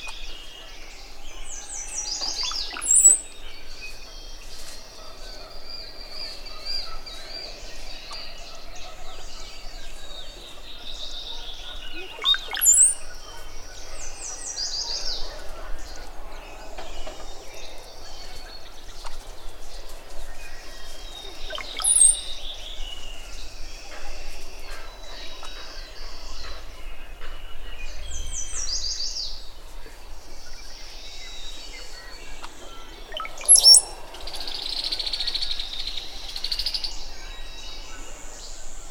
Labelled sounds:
Brown-headed Cowbird (Molothrus ater)
- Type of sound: song